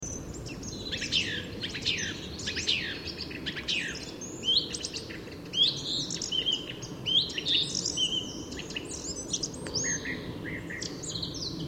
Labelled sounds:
Song Thrush (Turdus philomelos)
- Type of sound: song
- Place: Pizay, Ain, Auvergne-Rhône-Alpes, France
- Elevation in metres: 280
- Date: 2018-03-18 11:00